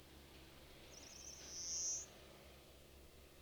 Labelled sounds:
Pale Rockfinch (Carpospiza brachydactyla)
- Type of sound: song
- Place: Aqaba back-road, Jordan
- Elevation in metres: 750
- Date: 2010-03-26